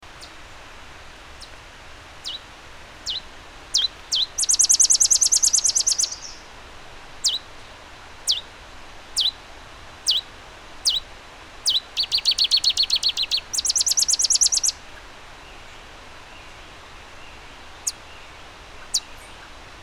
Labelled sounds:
Moustached Brushfinch (Atlapetes albofrenatus)
- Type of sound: song
- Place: Laguna de Pedro Palo, Cundinamarca, Colombia
- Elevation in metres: 2000
- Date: 2011-06-06 08:00